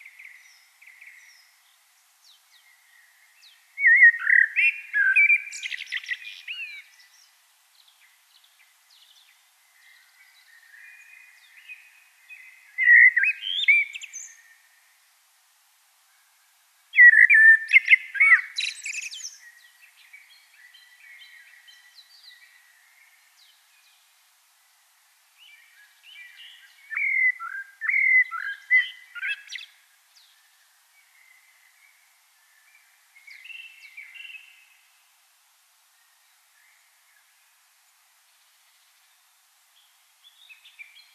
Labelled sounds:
Common Blackbird (Turdus merula)
- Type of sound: song